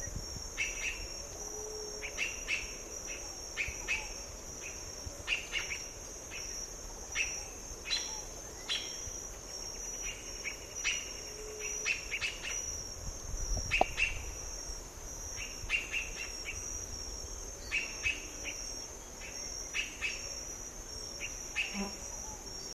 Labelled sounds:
Scarlet-throated Tanager (Compsothraupis loricata)
- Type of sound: call